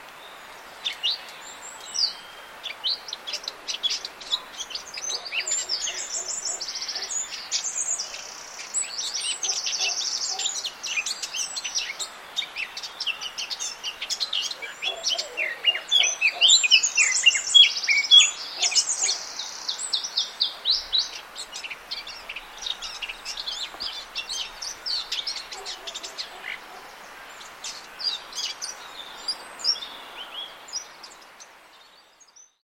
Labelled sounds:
Eurasian Blackcap (Sylvia atricapilla)